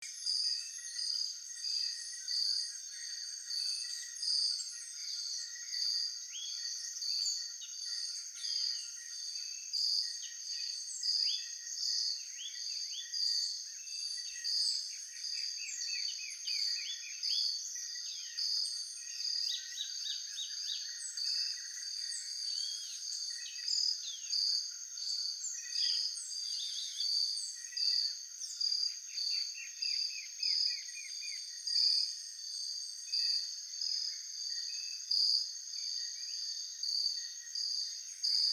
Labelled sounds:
Violaceous Euphonia (Euphonia violacea)
- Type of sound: mimics
- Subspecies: aurantiicollis
- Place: Sucupira - Santa Cruz Cabrália, Bahia, Brazil
- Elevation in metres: 80
- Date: 2013-10-19 07:00
- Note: FCF01049 - Fonoteca Casa da Floresta